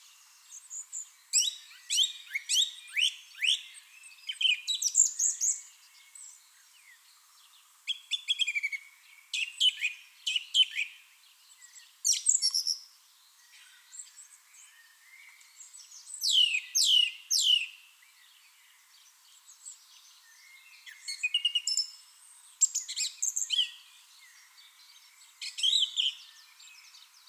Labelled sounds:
Song Thrush (Turdus philomelos)
- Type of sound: song
- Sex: male
- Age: adult, juvenile
- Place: Frohnau, Berlin, north-eastern part, Germany
- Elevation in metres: 50
- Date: 2021-04-28 09:00